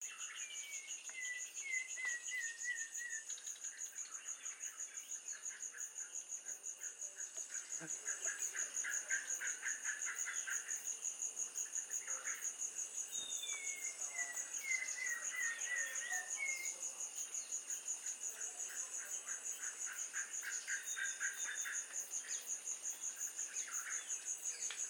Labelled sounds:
Kemp's Longbill (Macrosphenus kempi)
- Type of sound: song
- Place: Abrafo Forest, Ghana
- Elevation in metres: 170
- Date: 2023-01-01 07:00